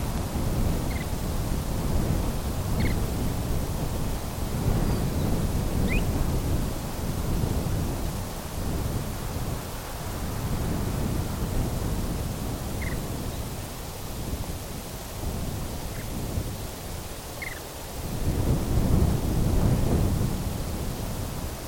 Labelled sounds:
Lesser Sand Plover (Charadrius mongolus)
- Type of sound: call
- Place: Budongqan, Yushu, Qinghai, China
- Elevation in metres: 4500
- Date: 2014-07-11 18:00